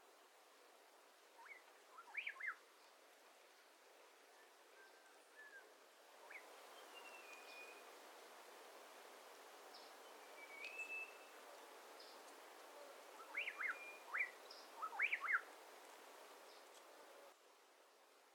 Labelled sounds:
Plain-tailed Wren (Pheugopedius euophrys)